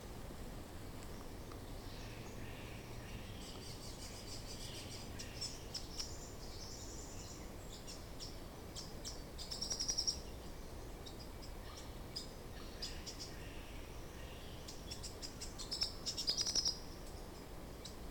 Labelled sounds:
Atherton Scrubwren (Sericornis keri)
- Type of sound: call
- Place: Mt. Hypipamee, Upper Barron, Tablelands Regional, Queensland, Australia
- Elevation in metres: 950
- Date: 2021-10-09 15:30
- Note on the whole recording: Three birds foraging in small trees by picnic site, up to 4 m above groun